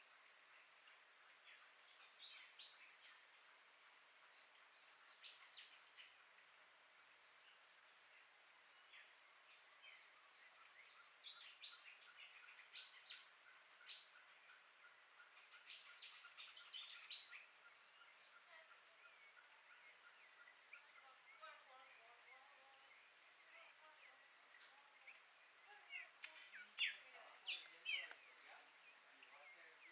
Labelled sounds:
Olivaceous Saltator (Saltator olivascens)
- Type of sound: song
- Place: Cereté, Córdoba, Colombia
- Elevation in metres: 10
- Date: 2016-05-08 16:30
- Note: Low-density residential area with managed landscape adjacent to cattle pasture with scattered trees and hedges. Recording edited for clarity